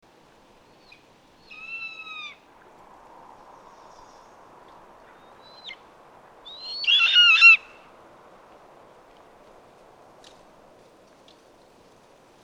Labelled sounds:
Zone-tailed Hawk (Buteo albonotatus)
- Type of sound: call
- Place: Cerro La Bufa, San Sebastián del Oeste, Jalisco, Mexico
- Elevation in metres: 2500
- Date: 2015-05-26 14:00
- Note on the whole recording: natural vocalization; calls from an adult bird soaring by high over fairly open pine-oak forest